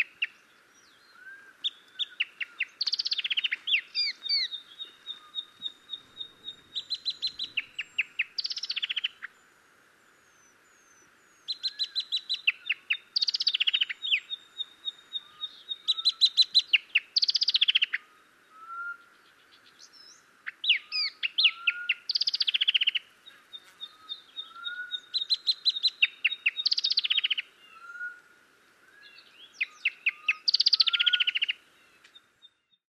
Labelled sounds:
Chestnut-vented Warbler (Curruca subcoerulea)
- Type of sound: song